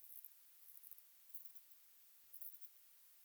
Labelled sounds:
Common Pipistrelle (Pipistrellus pipistrellus)
- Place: Gemeinde Schlins (near Schlins), Feldkirch, Vorarlberg, Austria
- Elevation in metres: 550
- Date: 2008-07-04 22:05
- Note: Chiroptera Test maternity roost of Pipistrellus pipistrellus 10x time expanded original file (sample rate 44,1 kHz) transformed into "real time" - file by Audacity (new sample rate 441 kHz)